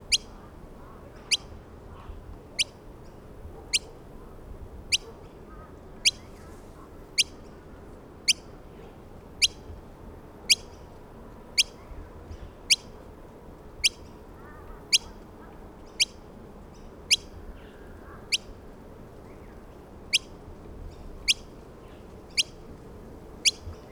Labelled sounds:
Noisy Miner (Manorina melanocephala)
- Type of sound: begging call
- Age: juvenile
- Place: Banks Street Reserve (near Alderley), Brisbane City, Queensland, Australia
- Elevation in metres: 20
- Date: 2023-09-01 09:00
- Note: This is a begging call of a recently fledged juvenile